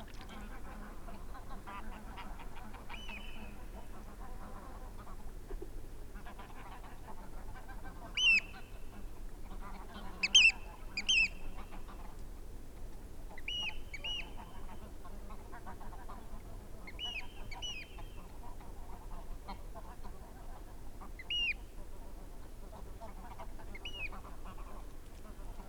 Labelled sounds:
Greylag Goose (Anser anser)
- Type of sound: call